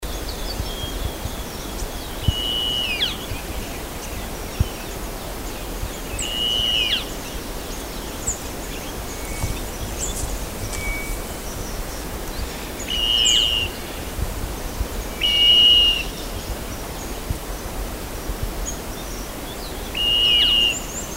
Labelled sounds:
Brubru (Nilaus afer)
- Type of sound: duet, song
- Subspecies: afer
- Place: Mole National Park, Ghana
- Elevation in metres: 100
- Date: 2010-03-07